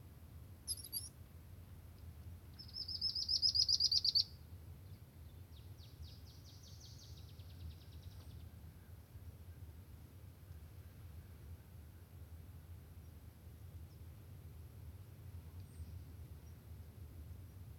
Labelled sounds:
White-browed Spinetail (Hellmayrea gularis)
- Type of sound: song
- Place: Bogotá. Cerro Guadalupe, Colombia
- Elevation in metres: 3100
- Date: 2022-11-23 07:00